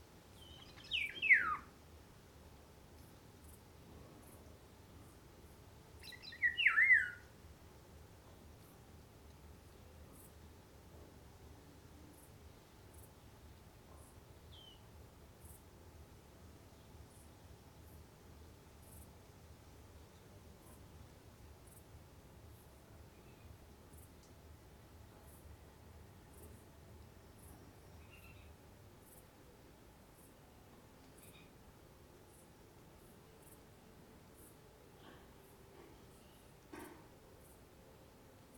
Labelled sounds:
Eurasian Golden Oriole (Oriolus oriolus)